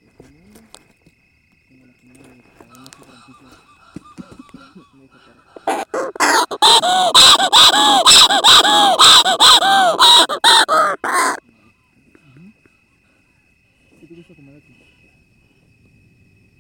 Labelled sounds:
Townsend's Shearwater (Puffinus auricularis)
- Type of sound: call